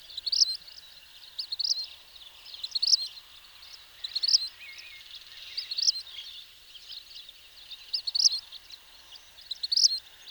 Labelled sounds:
Vermilion Flycatcher (Pyrocephalus obscurus)
- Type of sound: song
- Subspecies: mexicanus
- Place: Oaxaca, San Augustin Etla, terreno de Golf, Mexico
- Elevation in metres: 1700
- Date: 2020-05-07 07:30